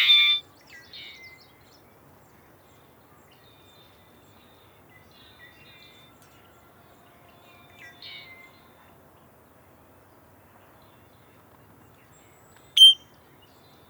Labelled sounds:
Red-winged Blackbird (Agelaius phoeniceus)